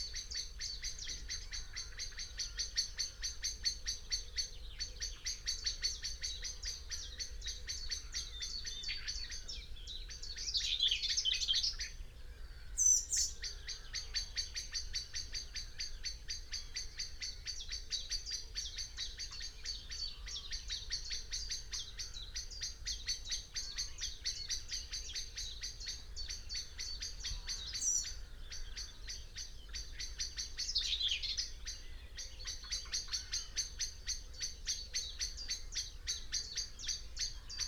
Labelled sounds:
Carrion Crow (Corvus corone)